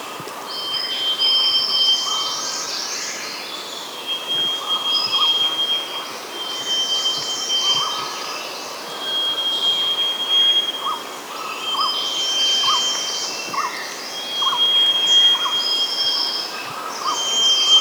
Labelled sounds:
Green Cochoa (Cochoa viridis)
- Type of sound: song
- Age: adult
- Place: Doi Inthanon National Park, Chiang Mai, Thailand
- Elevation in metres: 1600
- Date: 2024-02-28 06:00